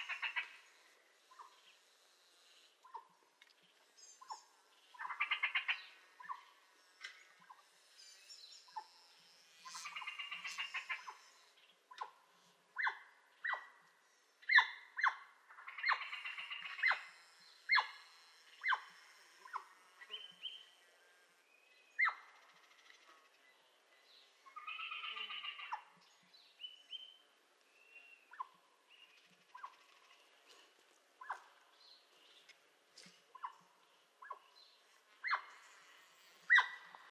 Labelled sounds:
Black-throated Magpie-Jay (Calocitta colliei)
- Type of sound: call